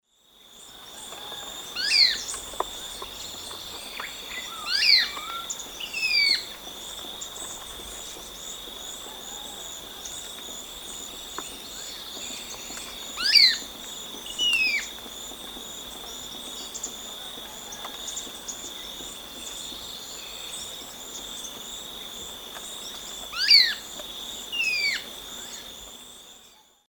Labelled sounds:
Maranon Spinetail (Synallaxis maranonica)
- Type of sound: duet
- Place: Zamora-Chinchipe: Zumba area, Ecuador
- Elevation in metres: 900